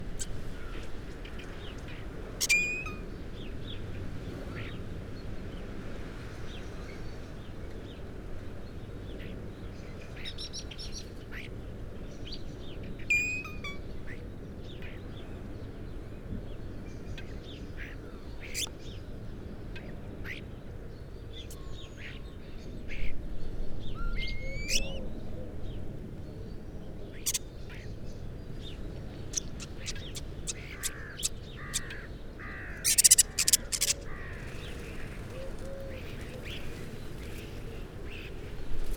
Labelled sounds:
Common Starling (Sturnus vulgaris)
- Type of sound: call, flight call, song
- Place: Ryedale District (near Helperthorpe), North Yorkshire, England, United Kingdom
- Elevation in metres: 80
- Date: 2018-03-19 05:11
- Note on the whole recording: Starling song ... call ... not filtered ... parabolic ... background noise